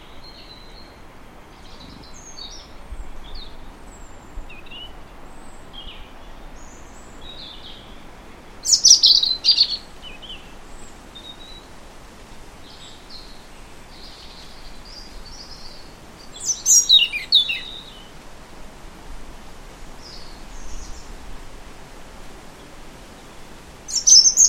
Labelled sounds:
European Robin (Erithacus rubecula)